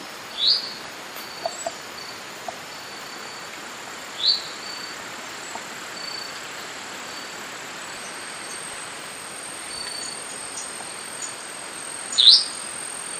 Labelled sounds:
Yellow-olive Flatbill (Tolmomyias sulphurescens)
- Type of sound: song
- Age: adult
- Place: Estrada Ribeirão do Tigre, Rio dos Cedros, Santa Catarina, Brazil
- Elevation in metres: 650
- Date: 2022-05-14 9:49